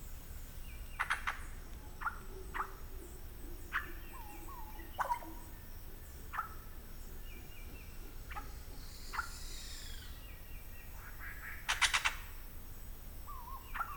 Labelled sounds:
Chestnut-headed Oropendola (Psarocolius wagleri)